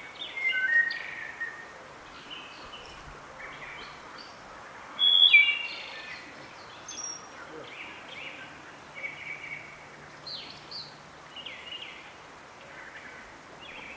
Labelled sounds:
Wood Thrush (Hylocichla mustelina)
- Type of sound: song